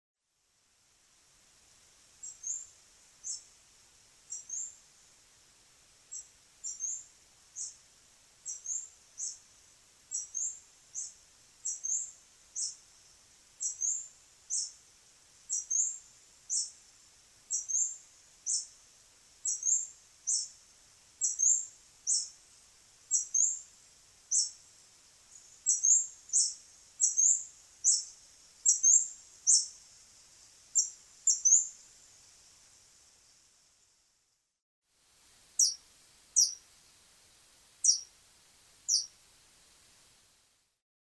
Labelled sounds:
Scale-throated Hermit (Phaethornis eurynome)
- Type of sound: song
- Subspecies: paraguayensis
- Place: Yacutinga Lodge, Andresito, Misiones, Argentina